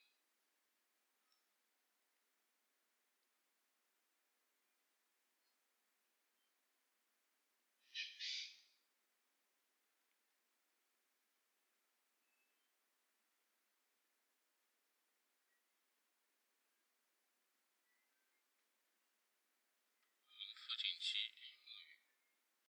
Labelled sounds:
Golden Pheasant (Chrysolophus pictus)
- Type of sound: call